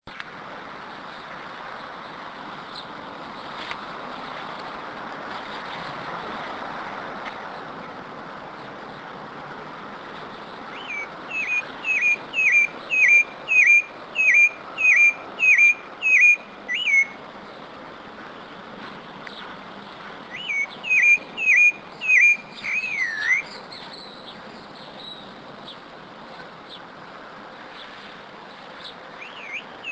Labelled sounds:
Rufous-bellied Thrush (Turdus rufiventris)
- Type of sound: song
- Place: Brazil Hipica Paulista, city of Sao Paulo, Sao Paulo state, Brazil
- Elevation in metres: 640
- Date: 2006-09-27 15:30